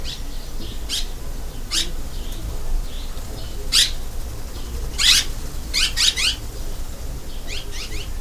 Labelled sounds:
Red-rumped Swallow (Cecropis daurica)
- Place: Cuenca Alta del Manzanares (near Soto del Real), Madrid, Comunidad de Madrid, Spain
- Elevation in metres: 950
- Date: 2023-03-28 13:00